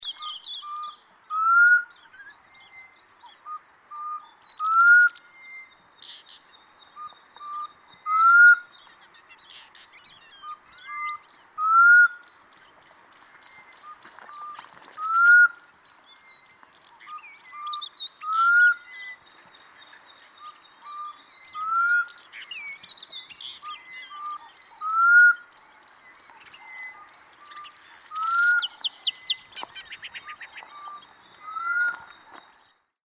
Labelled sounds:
Black Cuckoo (Cuculus clamosus)
- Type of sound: song
- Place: Spioenkop Dam area, Kwazulu-Natal, South Africa
- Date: 2014-10-27 13:00